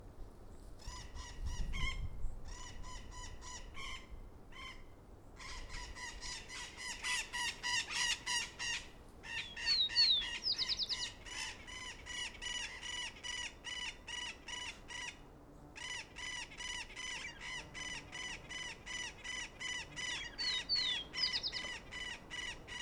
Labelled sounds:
Austral Parakeet (Enicognathus ferrugineus)
- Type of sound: call, song
- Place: Lago Argentino Department, Santa Cruz Province, Argentina
- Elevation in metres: 650
- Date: 2017-12-09 11:30